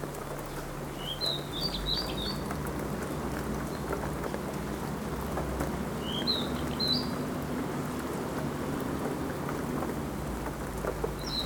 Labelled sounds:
Common Redstart (Phoenicurus phoenicurus)
- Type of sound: song